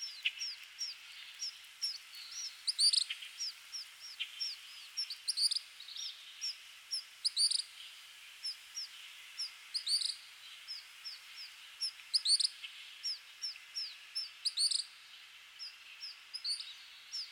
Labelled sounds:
Grey Kingbird (Tyrannus dominicensis)
- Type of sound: call